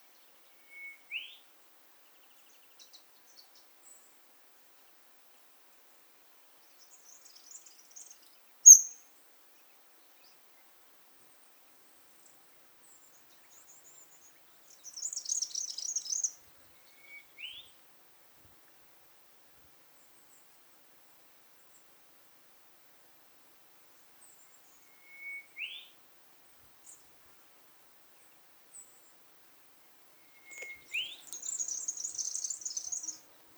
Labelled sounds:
Purple-backed Fairywren (Malurus assimilis)
- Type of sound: call
- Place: Serviceton, West Wimmera Shire, Victoria, Australia
- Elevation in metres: 120
- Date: 2022-12-17 11:00